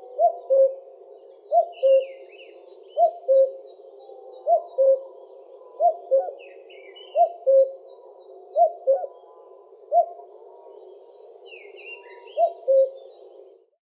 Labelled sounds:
Common Cuckoo (Cuculus canorus)
- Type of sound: song